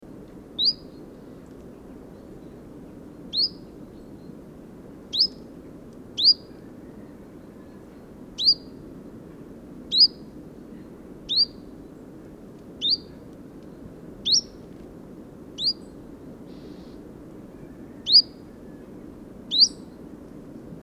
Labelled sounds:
Common Chiffchaff (Phylloscopus collybita)
- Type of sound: call
- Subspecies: collybita
- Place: island Schiermonnikoog, Netherlands
- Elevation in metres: 10
- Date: 2009-09-27 08:21
- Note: calls of a probably adult bird, while foraging